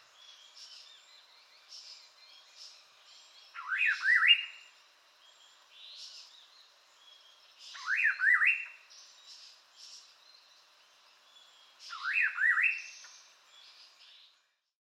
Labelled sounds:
Malayan Laughingthrush (Trochalopteron peninsulae)
- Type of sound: song